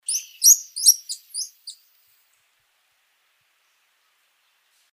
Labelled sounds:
Purple-backed Sunbeam (Aglaeactis aliciae)
- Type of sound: call
- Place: El Molino, Maranon Valley, Peru
- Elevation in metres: 3400
- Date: 2010-12-16